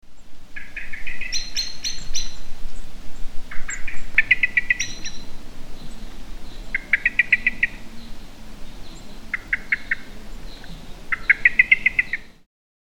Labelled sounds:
Common Blackbird (Turdus merula)
- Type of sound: alarm call
- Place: Onali, Heinola, Finland
- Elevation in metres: 80
- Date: 1988-04-15